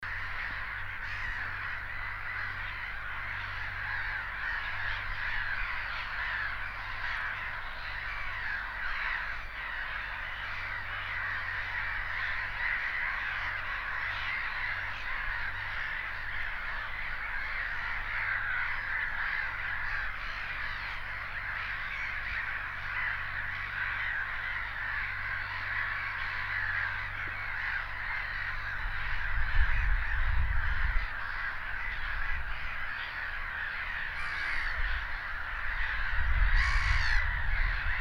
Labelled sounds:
Black-headed Gull (Chroicocephalus ridibundus)
- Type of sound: song
- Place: Gmina Dywity (near Plutki), olsztyński, warmińsko-mazurskie, Poland
- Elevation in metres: 130
- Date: 2019-04-07 10:30